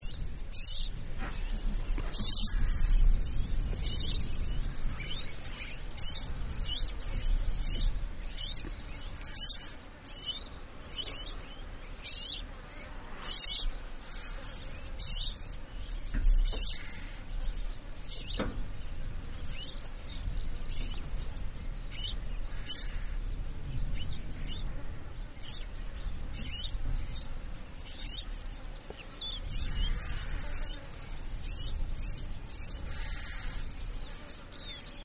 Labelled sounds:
Wattled Starling (Creatophora cinerea)
- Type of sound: chicks + adult alarm
- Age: adult
- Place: Mashatu Game Reserve, Botswana
- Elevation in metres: 588
- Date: 2009-02-16 17:00
- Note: Adults giving rasping alarm call. Chicks begging in nest